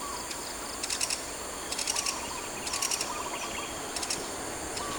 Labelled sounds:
Sunda Pygmy Woodpecker (Yungipicus moluccensis)
- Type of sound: flight call
- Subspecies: moluccensis
- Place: Sumatra, Kabupaten Pelalawan, Riau, Indonesia
- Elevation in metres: 10
- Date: 2019-06-06 07:30
- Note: HPF -6dB applied